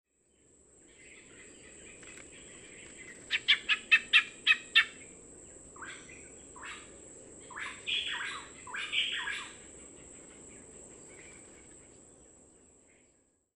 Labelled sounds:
Polynesian Wattled Honeyeater (Foulehaio carunculatus)
- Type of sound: call
- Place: Upolu, Vailima, Villa Vailima, Western Samoa
- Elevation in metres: 190
- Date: 2012-07-13 11:46
- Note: Adult birds foraging in some low bushes and a patch of ginger in a park